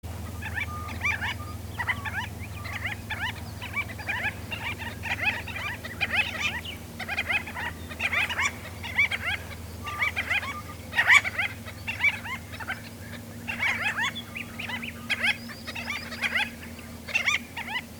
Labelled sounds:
Gull-billed Tern (Gelochelidon nilotica)
- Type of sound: flight call
- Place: Shieli District, Kyzylorda Province, Kazakhstan
- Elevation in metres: 140
- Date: 2014-05-02 06:30